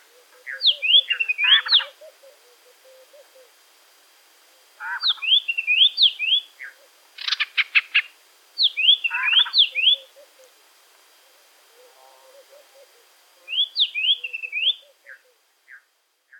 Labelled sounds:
White-browed Scrub Robin (Cercotrichas leucophrys)
- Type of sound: song